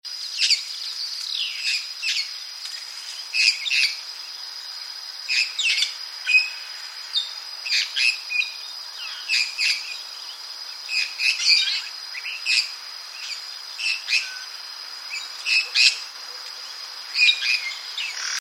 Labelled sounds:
Cape Parrot (Poicephalus robustus)
- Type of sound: call
- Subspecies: robustus
- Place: Magoebaskloof, South Africa
- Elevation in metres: 1200
- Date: 2009-12-22 7:21